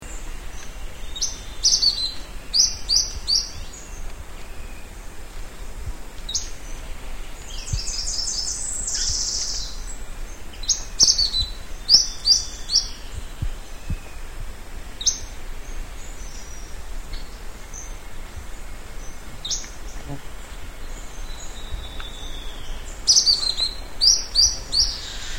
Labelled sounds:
Marble-faced Bristle Tyrant (Pogonotriccus ophthalmicus)
- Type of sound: song
- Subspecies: ottonis
- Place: Old rd Cochabamba - V. Tunari, Camp 5; Carrasco NP, Cochabamba, Bolivia
- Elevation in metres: 700
- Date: 1996-09-07 9:50